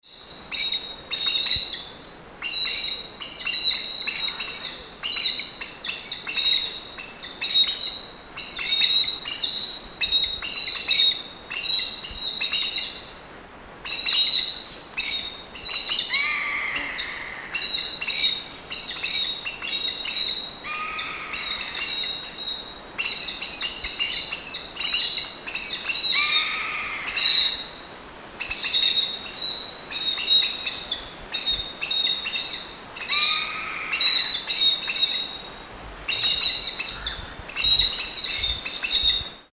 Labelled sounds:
Chestnut-eared Aracari (Pteroglossus castanotis)
- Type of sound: call
- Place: Amazon Manu Lodge, Madre de Dios, Peru
- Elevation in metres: 260
- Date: 2011-10-12 15:12